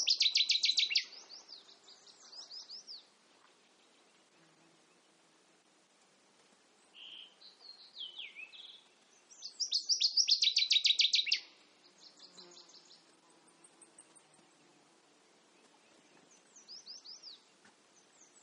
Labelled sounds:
Northern Waterthrush (Parkesia noveboracensis)
- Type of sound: song